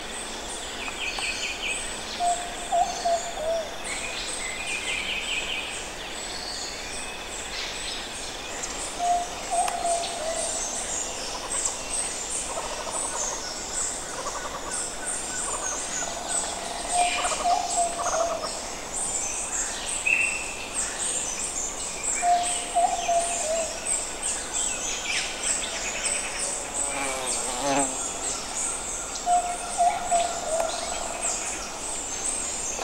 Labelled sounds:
Short-billed Pigeon (Patagioenas nigrirostris)
- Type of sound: song
- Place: Bonampak, Chiapas, Mexico
- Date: 2003-04-10 07:45
- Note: ID certainty 100%. (Archiv. tape 163 side B track 20 seq. C)